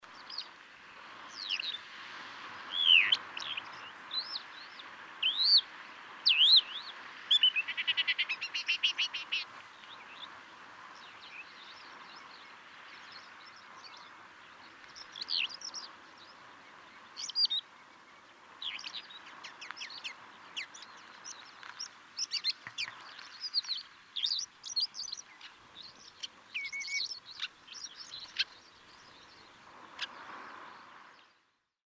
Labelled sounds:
Tibetan Lark (Melanocorypha maxima)
- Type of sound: song
- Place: SW shore of Koko Nor, Qinghai, China
- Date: 2019-07-10 10:30